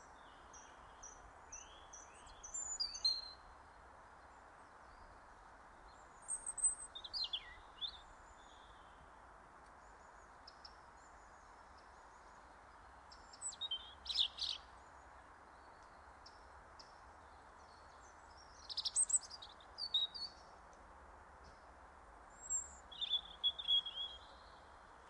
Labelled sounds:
European Robin (Erithacus rubecula)
- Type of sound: song